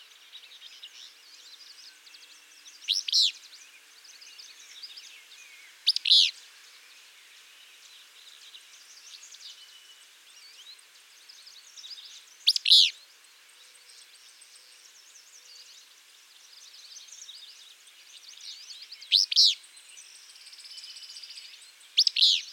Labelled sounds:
Willow Flycatcher (Empidonax traillii)
- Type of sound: song